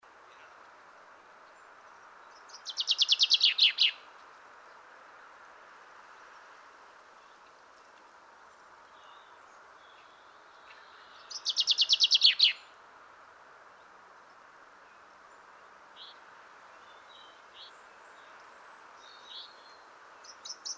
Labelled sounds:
Common Chaffinch (Fringilla coelebs)
- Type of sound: call, song
- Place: Coll del Bruc, Anoia, Catalunya, Spain
- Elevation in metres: 650
- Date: 2019-04-07 10:00
- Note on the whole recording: In backgroung rain call from another chaffinch i.e in0:48